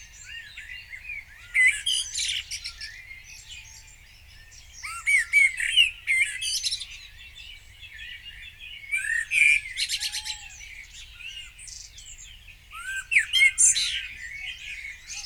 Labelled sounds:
Common Blackbird (Turdus merula)
- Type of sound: song